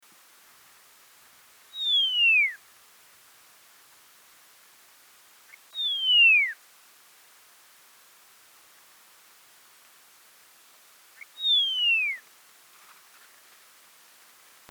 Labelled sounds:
Karoo Long-billed Lark (Certhilauda subcoronata)
- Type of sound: song
- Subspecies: subcoronata
- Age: adult
- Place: Koa Dunes (near Aggeneys), Namakwa, Northern Cape, South Africa
- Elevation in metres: 850
- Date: 2019-10-25 08:58